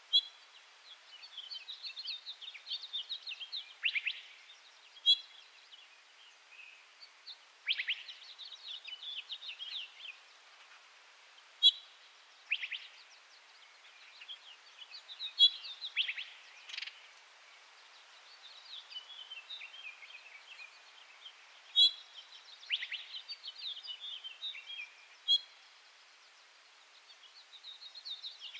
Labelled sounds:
Hooded Oriole (Icterus cucullatus)
- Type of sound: call